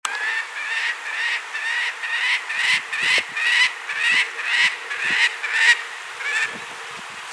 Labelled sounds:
Gyrfalcon (Falco rusticolus)
- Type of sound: alarm call
- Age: adult
- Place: North Slope, Alaska, United States
- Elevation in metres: 800
- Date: 2022-06-11 15:00